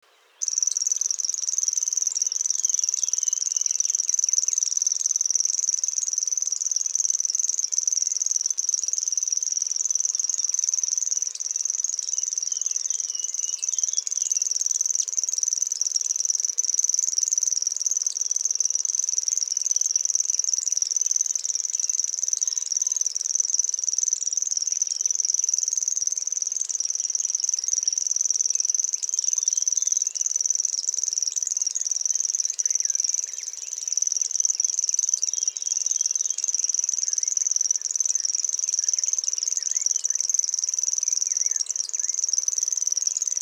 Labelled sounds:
Common Grasshopper Warbler (Locustella naevia)
- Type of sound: song
- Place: Saint-Laurent-du-Pont, Isère, Auvergne-Rhône-Alpes, France
- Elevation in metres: 400
- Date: 2017-05-08 07:30